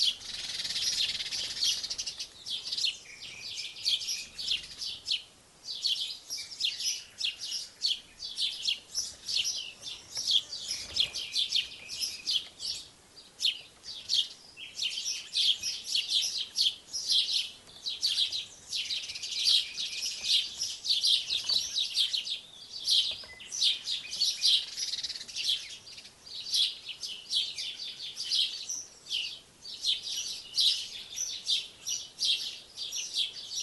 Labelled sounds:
House Sparrow (Passer domesticus)